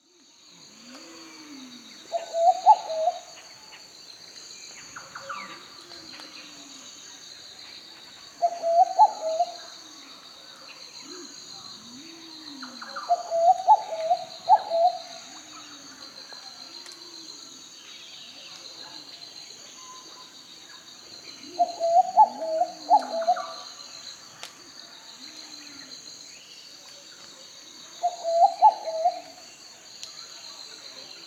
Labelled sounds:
Bar-shouldered Dove (Geopelia humeralis)
- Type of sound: song
- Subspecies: inexpectata
- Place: Sweetwater Lake, Lakefield NP, Queensland, Australia
- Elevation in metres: 20
- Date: 2018-09-02 07:00